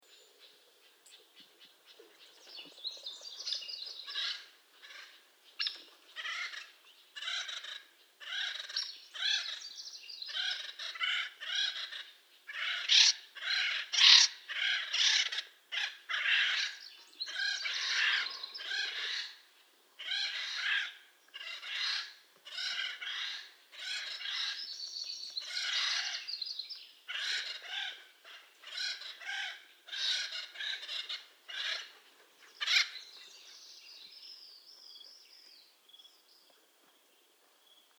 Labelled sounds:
Acorn Woodpecker (Melanerpes formicivorus)
- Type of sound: alarm call
- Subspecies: formicivorus
- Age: adult
- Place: Rucker Canyon, Chiricahua Mountains, United States
- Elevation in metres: 1800
- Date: 2020-06-03 05:46
- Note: two birds mobbing a silent Common Raven that had flown into their area and perched, ending when the Raven took off; (I'm not sure what threat a raven poses to a woodpecker?); a.k.a. M. f. aculeata